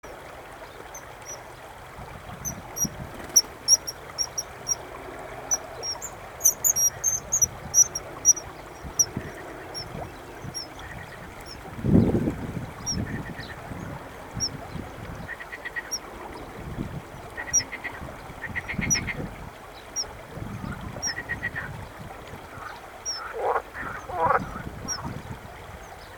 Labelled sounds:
Common Kingfisher (Alcedo atthis)
- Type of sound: call
- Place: Kitab, Kitab District, Kashkadarya Province, Uzbekistan
- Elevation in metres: 650
- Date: 2014-05-11 07:00